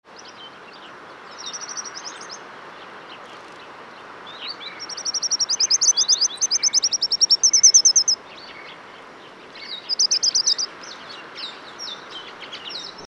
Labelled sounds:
Southern Whiteface (Aphelocephala leucopsis)
- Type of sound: call
- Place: near Deniliquin, Australia
- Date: 2011-12-19 13:38